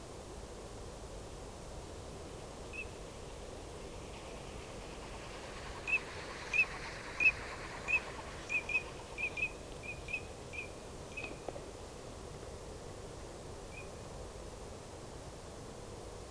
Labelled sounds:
Eurasian Teal (Anas crecca)
- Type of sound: flight call, nocturnal flight call
- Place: Tjele, Viborg Municipality, Central Denmark Region, Denmark
- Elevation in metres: 10
- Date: 2022-02-27 23:30